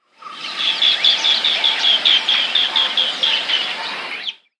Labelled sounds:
Asian Green Bee-eater (Merops orientalis)
- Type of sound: call
- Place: Yala National Park, Sri Lanka
- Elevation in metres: 20
- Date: 2014-05-29 08:00